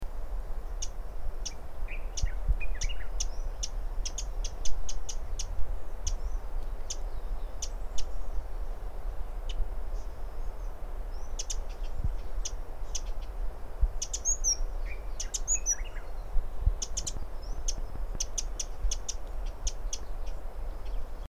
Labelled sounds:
Cameroon Sunbird (Cyanomitra oritis)
- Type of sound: call
- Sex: male
- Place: Babanki, Mezam, Northwest, Cameroon
- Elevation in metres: 2100
- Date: 2015-11-21 16:30
- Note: The recording was not modified. Foraging male